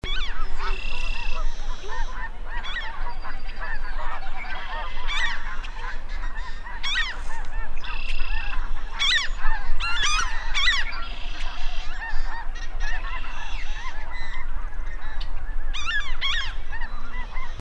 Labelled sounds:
Franklin's Gull (Leucophaeus pipixcan)
- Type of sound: call
- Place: 3 km south of Fishing Lake, SK, Canada
- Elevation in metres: 3
- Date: 2013-05-16 07:56